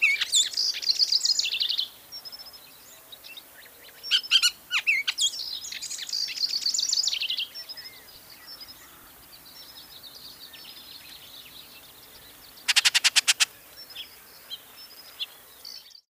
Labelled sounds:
Bullock's Oriole (Icterus bullockii)